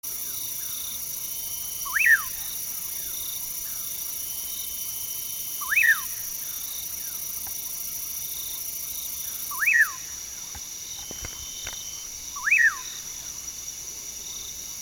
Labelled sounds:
Pauraque (Nyctidromus albicollis)
- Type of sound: song
- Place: Mediterráneo (Anserma, Caldas), Colombia
- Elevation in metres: 1010
- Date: 2013-03-16 19:55